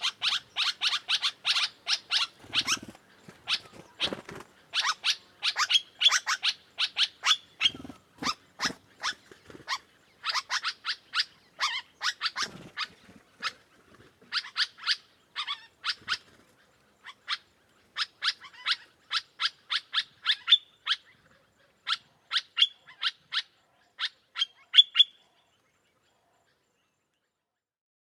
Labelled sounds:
Dark-capped Bulbul (Pycnonotus tricolor)
- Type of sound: call